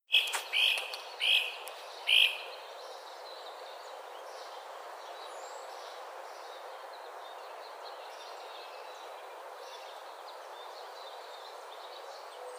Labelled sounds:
American Redstart (Setophaga ruticilla)
- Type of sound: song
- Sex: female
- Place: Dover, Kent County, Delaware, United States
- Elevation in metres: 10
- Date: 2016-05-18 08:00
- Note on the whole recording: Amplified and filtered a little bit. Female singing in our neighbor's tree. Weather: cool and cloudy